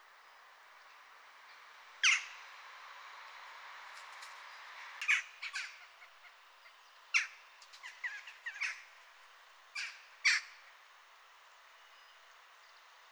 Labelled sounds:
Western Jackdaw (Coloeus monedula)
- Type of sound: call